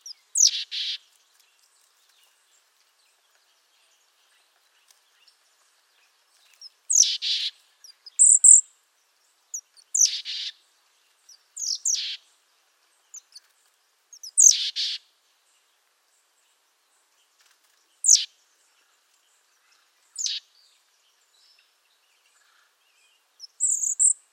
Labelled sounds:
Mexican Chickadee (Poecile sclateri)